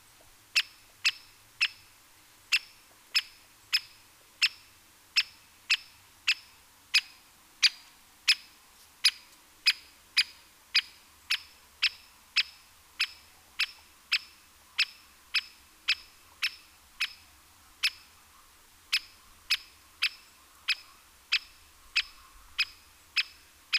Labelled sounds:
Great Spotted Woodpecker (Dendrocopos major)